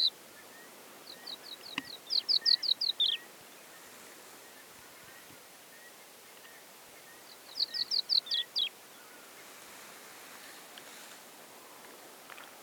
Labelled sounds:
Red-capped Lark (Calandrella cinerea)
- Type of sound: song